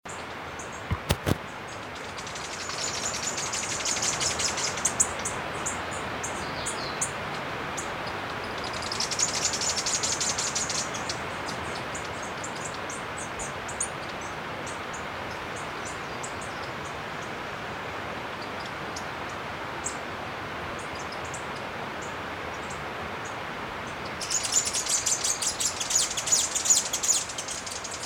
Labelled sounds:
Piura Hemispingus (Sphenopsis piurae)
- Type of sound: song
- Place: Bosque Cachil, Peru
- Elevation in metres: 2500
- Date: 2010-07-09 06:52